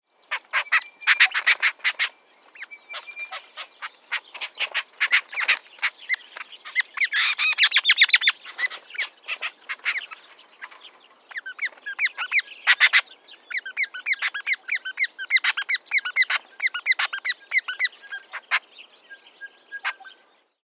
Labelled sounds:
Chestnut-crowned Babbler (Pomatostomus ruficeps)
- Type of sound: call
- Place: Paroo Darling National Park, New South Wales, Australia
- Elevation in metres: 120
- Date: 2021-10-02 08:00